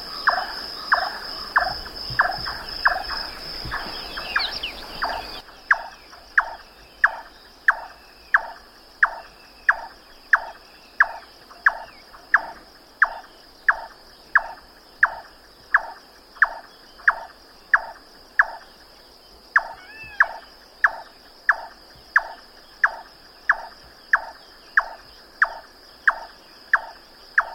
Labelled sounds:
Large-tailed Nightjar (Caprimulgus macrurus)
- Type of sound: song